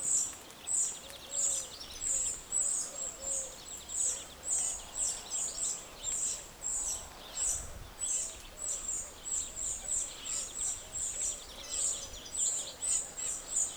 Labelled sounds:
Common Cuckoo (Cuculus canorus)
- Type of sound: begging call